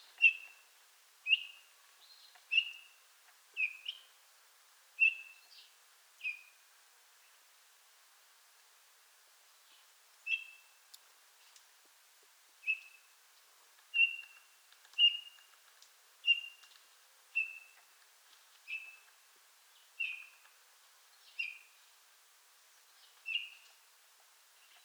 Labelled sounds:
Townsend's Solitaire (Myadestes townsendi)